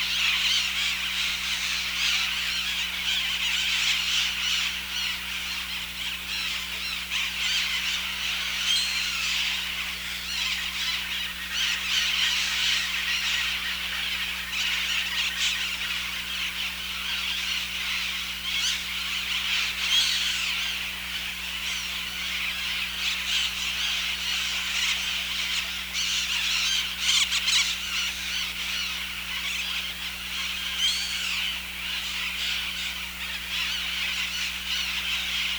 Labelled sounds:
Blue-crowned Parakeet (Thectocercus acuticaudatus)
- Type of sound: flight call